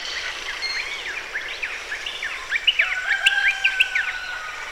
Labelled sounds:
Sclater's Wren (Campylorhynchus humilis)
- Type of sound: song
- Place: Zipolite, Oaxaca, Mexico
- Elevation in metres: 0
- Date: 2001-03-15 07:00
- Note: ID certainty 100%. (Archiv. tape 122 side B track 54 seq. A)